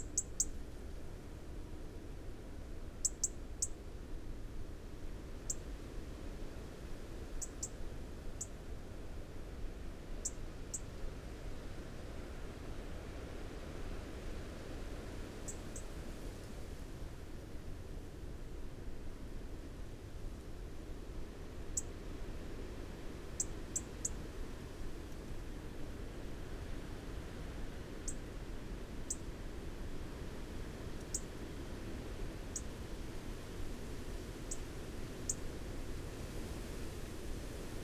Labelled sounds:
European Robin (Erithacus rubecula)
- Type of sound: call